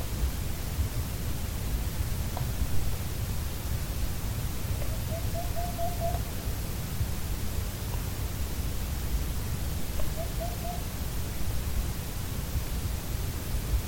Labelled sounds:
Boreal Owl (Aegolius funereus)